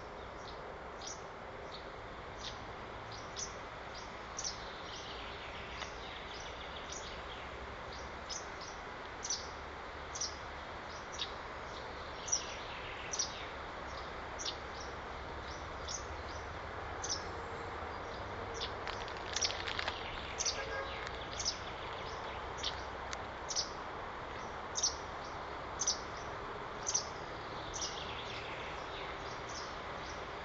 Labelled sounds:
White Wagtail (Motacilla alba)